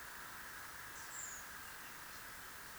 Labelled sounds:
Redwing (Turdus iliacus)
- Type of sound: call, flight call, nocturnal flight call
- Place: Aichtal, Stuttgart, Baden-Württemberg, Germany
- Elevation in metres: 380
- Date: 2023-11-08 21:45